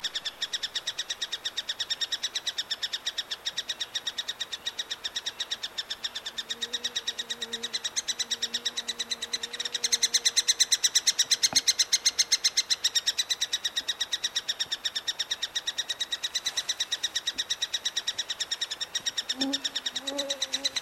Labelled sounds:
Eurasian Three-toed Woodpecker (Picoides tridactylus)
- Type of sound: begging call
- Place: Kuikka area, Kuhmo, Kehys-Kainuu, Kainuu, Finland
- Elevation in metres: 220
- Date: 2014-06-27 13:12